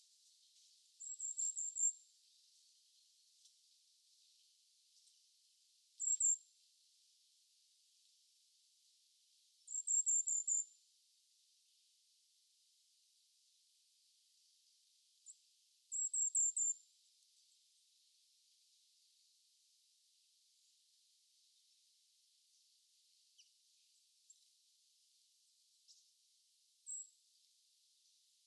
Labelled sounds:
Goldcrest (Regulus regulus)
- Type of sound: call
- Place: Hägendorf, Olten, Solothurn, Switzerland
- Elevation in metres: 500
- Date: 2015-12-24 11:32